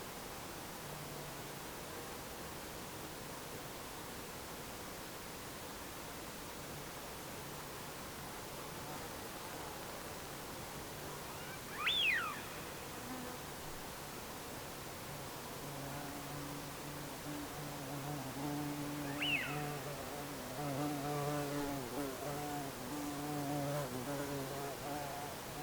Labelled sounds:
Eurasian Wigeon (Mareca penelope)
- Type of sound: song